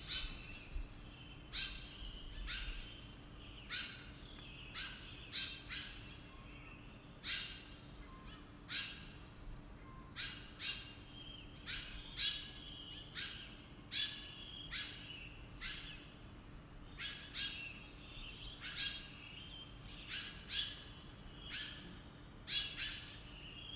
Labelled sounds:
Austral Thrush (Turdus falcklandii)